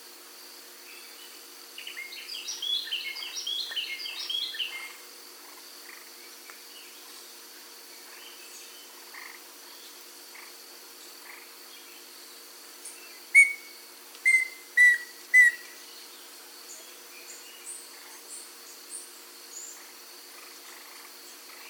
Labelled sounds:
Black-faced Antthrush (Formicarius analis)
- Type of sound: song